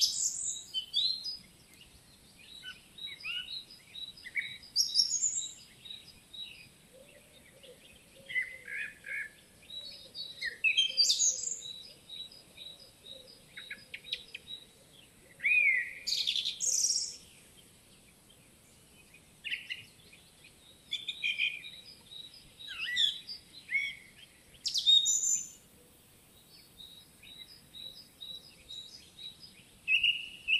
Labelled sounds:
Song Thrush (Turdus philomelos)
- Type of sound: song